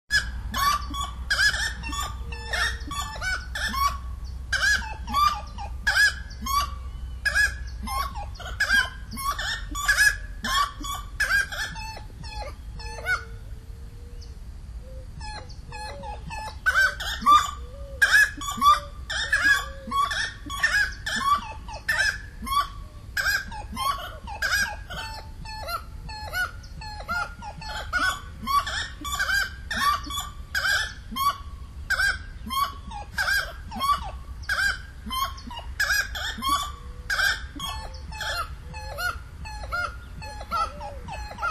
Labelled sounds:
Grey-cowled Wood Rail (Aramides cajaneus)
- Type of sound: song
- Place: Arroyo San Antonio, Salto, Uruguay
- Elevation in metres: 40
- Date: 2012-02-16 20:00